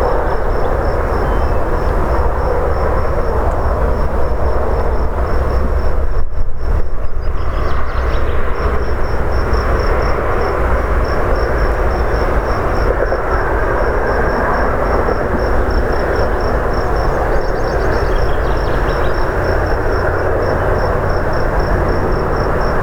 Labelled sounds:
Kirtland's Warbler (Setophaga kirtlandii)